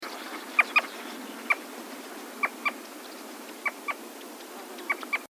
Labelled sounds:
Pallas's Sandgrouse (Syrrhaptes paradoxus)
- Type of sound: flight call
- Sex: male
- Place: Khongoryn Sand Dunes, Mongolia
- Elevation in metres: 1400
- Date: 2013-05-13 17:00